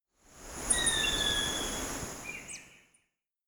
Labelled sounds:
Short-tailed Hawk (Buteo brachyurus)
- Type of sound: flight call
- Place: San Lorenzo, Tarrazu, San José, Costa Rica
- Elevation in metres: 600
- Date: 2020-05-09 10:30